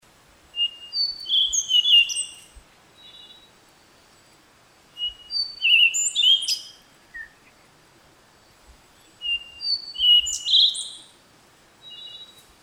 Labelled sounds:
Rufous-brown Solitaire (Cichlopsis leucogenys)
- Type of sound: song
- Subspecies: chubbi
- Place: Mashpi Road, Pichincha, Ecuador
- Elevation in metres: 1200
- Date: 2010-11-01 17:00